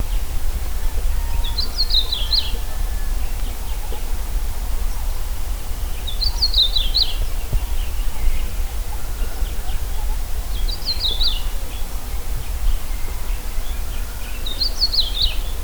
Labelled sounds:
Salvadori's Eremomela (Eremomela salvadorii)
- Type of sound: song
- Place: River Valley - Morro de Moco (ANGOLA BIRDING ROUTE) View, Angola
- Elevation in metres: 1700
- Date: 2021-08-29 07:40